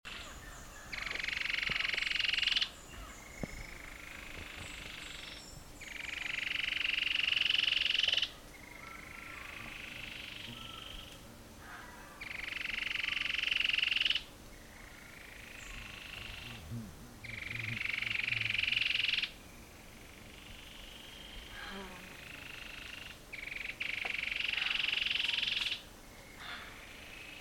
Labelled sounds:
Cherrie's Antwren (Myrmotherula cherriei)
- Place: PNN Chiribiquete, cunaré- Amú, Colombia
- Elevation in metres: 350
- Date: 2001-01-02